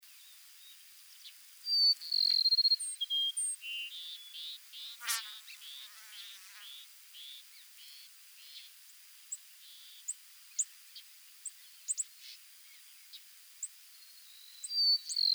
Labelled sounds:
Botteri's Sparrow (Peucaea botterii)
- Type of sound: song
- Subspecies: arizonae
- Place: San Simon Cienega, Cochise County, Arizona, United States
- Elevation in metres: 1100
- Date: 2009-08-08 08:26